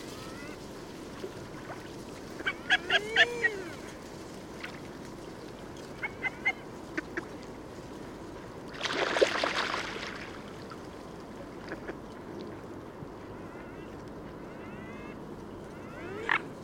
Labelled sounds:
Common Pochard (Aythya ferina)